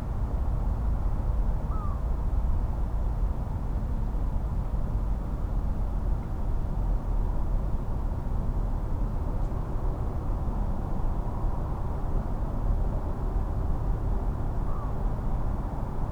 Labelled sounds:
Eurasian Bittern (Botaurus stellaris)
- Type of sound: nocturnal flight call
- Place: Arrondissement de Meaux (near Mouroux), Seine-et-Marne, Île-de-France, France
- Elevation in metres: 110
- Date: 2024-01-15 19:11